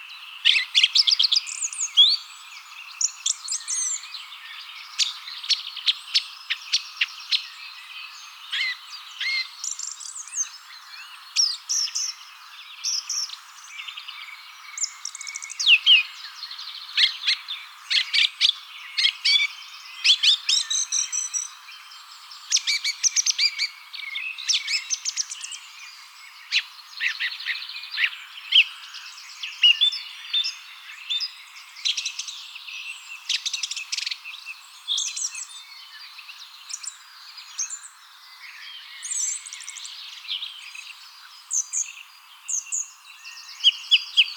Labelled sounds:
Song Thrush (Turdus philomelos)
- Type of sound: song